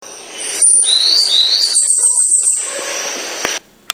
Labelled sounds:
Slate-colored Seedeater (Sporophila schistacea)
- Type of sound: song
- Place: Brasiléia, Brasiléia, Acre, Brazil
- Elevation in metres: 280
- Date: 2015-02-26 16:02
- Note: This song was recorded in the edge of a fragmented forest in east state of Acre. I didn't see the bird but I I suppose it was in the canopy